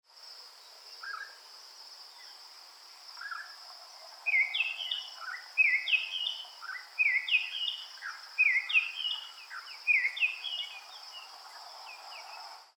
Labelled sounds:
Spotted Palm Thrush (Cichladusa guttata)
- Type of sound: song
- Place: Paraa, Murchinson Falls National Park, NW Uganda, Uganda
- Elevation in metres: 650
- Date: 2015-03-12 06:04